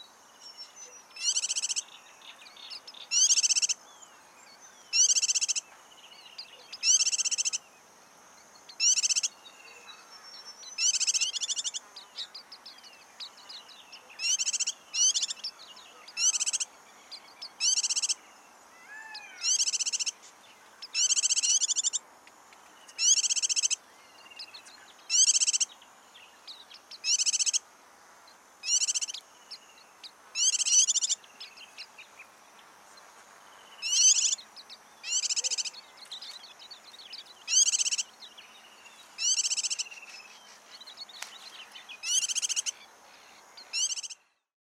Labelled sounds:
Silvereye (Zosterops lateralis)
- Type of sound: call